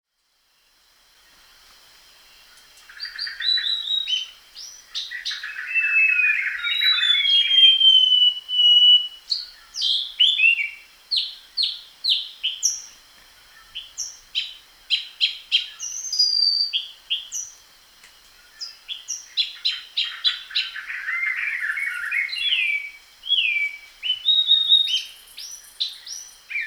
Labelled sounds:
Grey-winged Robin-Chat (Cossypha polioptera)
- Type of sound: song
- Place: Hillood Farm, Mwinilunga, North-western Province, Zambia
- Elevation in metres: 1400
- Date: 2020-06-28
- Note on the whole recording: mimicking bonanza